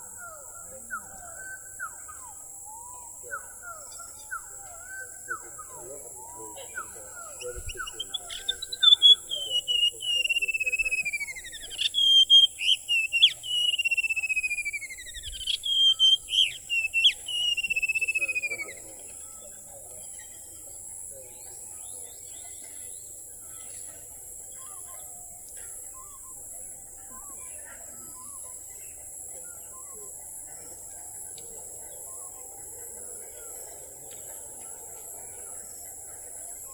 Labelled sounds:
White-throated Gerygone (Gerygone olivacea)
- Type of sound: song